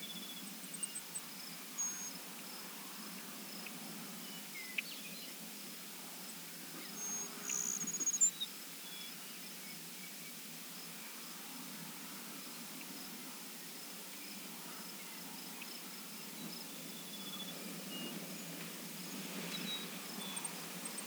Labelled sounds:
Cassin's Sparrow (Peucaea cassinii)